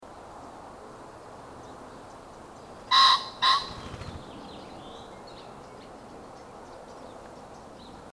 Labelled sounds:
Common Pheasant (Phasianus colchicus)
- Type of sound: song
- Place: Colusa NWR, Colusa County, California, United States
- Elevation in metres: 10
- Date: 2022-04-28 11:02